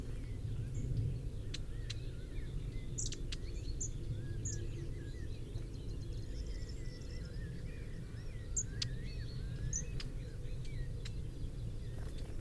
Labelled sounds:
Long-tailed Tit (Aegithalos caudatus)
- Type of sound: call
- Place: Ryedale District (near Weaverthorpe), North Yorkshire, England, United Kingdom
- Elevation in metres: 110
- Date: 2018-06-01 05:20